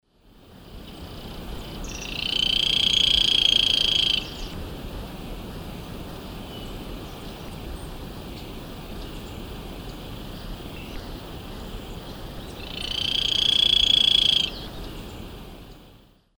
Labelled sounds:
Golden-olive Woodpecker (Colaptes rubiginosus)
- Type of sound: call
- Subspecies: buenavistae
- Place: Napo: Inchillaqui road WSW of Archidona, Ecuador
- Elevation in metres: 560